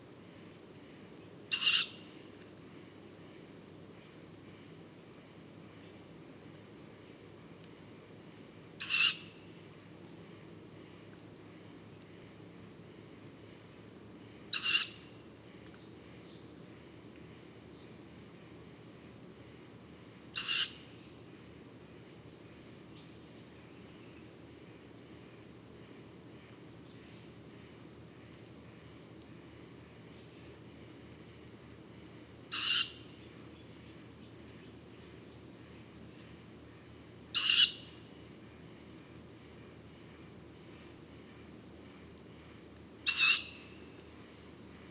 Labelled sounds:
Tawny Owl (Strix aluco)
- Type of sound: begging call
- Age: juvenile
- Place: Iecavas pagasts, Latvia
- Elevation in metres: 40
- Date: 2008-07-07 01:08